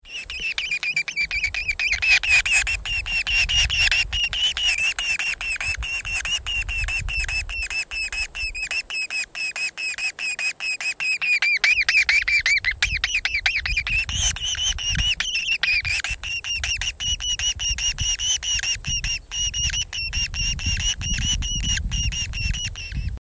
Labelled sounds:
Red-naped Sapsucker (Sphyrapicus nuchalis)
- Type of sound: begging call
- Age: nestling
- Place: Thomas Creek Trail, Elko County, Nevada, United States
- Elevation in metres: 2400
- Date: 2022-07-12 08:00
- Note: About 6 in. away in aspen stand amongst shrub steppe